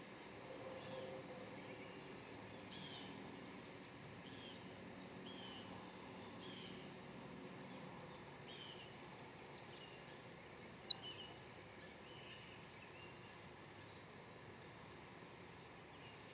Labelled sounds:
Grasshopper Sparrow (Ammodramus savannarum)
- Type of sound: song